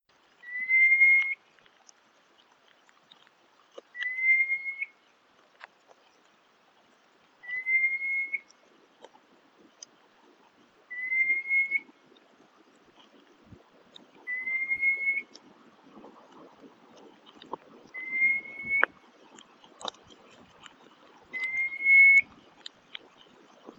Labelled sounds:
Bicolored Antpitta (Grallaria rufocinerea)
- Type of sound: song
- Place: Santa Barbara, Sucumbios, Ecuador
- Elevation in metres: 2650
- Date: 2011-05-03 11:20
- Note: After playback. Background stream noise have been filtered